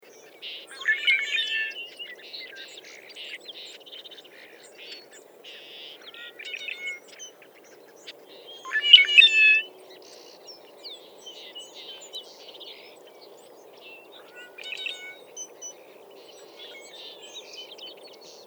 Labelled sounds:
Red-winged Blackbird (Agelaius phoeniceus)
- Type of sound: song
- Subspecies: californicus
- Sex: male
- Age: adult
- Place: Rush Ranch Open Space, Solano County, California, United States
- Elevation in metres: 10
- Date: 2023-02-03 10:43